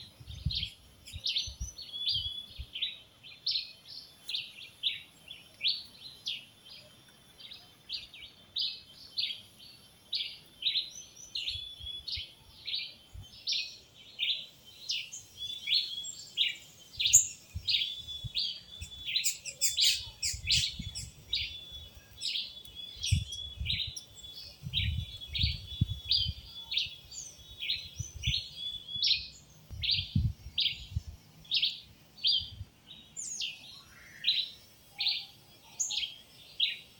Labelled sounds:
Yellow-green Vireo (Vireo flavoviridis)
- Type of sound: song
- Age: adult
- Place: El Valle de Antón, Coclé Province, Panama
- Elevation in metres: 600
- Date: 2022-04-04 11:08